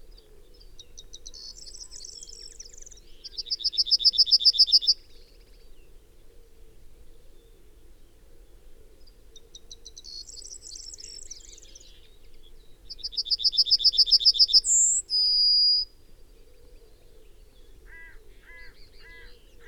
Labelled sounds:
Yellowhammer (Emberiza citrinella)
- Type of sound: song